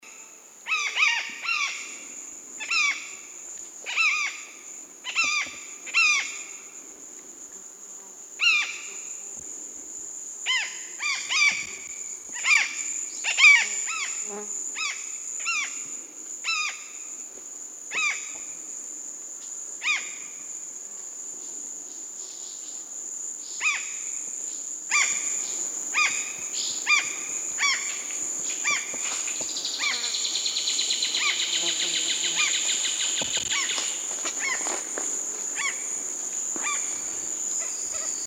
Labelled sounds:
Large-billed Tern (Phaetusa simplex)
- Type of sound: flight call
- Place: Rio Caurés, AM, Brazil
- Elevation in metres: 20
- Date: 2002-09-27 15:15
- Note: Rio Urupendiaú, at mouth of rio Caurés - natural calls by two birds overhead